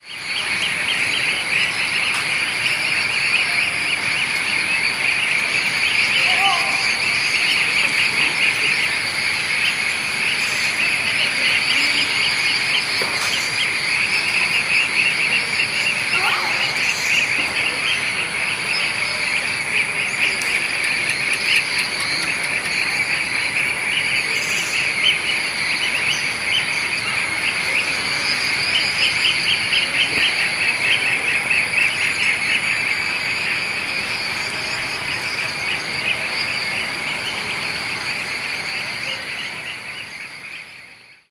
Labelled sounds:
Blue-throated Bee-eater (Merops viridis)
- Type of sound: call
- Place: Singapore
- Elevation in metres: 40
- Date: 2018-11-01 19:00